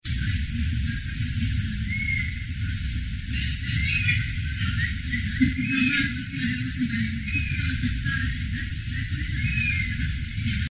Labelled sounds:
Black Hawk-Eagle (Spizaetus tyrannus)
- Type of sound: song
- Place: Parque Nacional Los Volcanes-Sector Cerro Verde, Santa Ana., El Salvador
- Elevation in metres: 2016
- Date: 2014-08-23 11:00
- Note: Agradecimientos a O. Komar y Melvin Bonilla por ayudar a identificar la especie